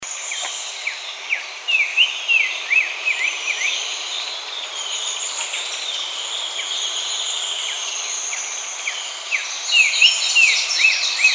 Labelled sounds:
Long-billed Bernieria (Bernieria madagascariensis)
- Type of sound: song
- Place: Hotel Feony'Ala, Perinet NP, Toamasina Prov., Madagascar
- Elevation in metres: 950
- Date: 2008-12-01 05:15